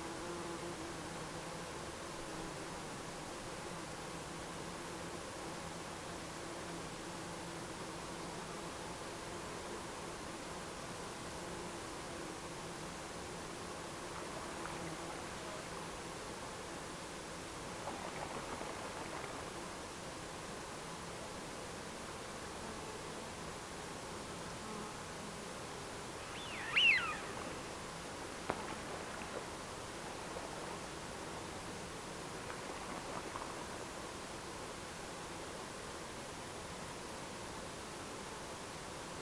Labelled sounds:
Eurasian Wigeon (Mareca penelope)